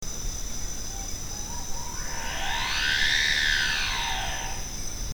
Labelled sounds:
Wattled Guan (Aburria aburri)
- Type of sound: song
- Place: sierra de lajas, perija, zulia, Venezuela
- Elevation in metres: 1100
- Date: 2009-12-19 18:40
- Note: Note the first notes before the main song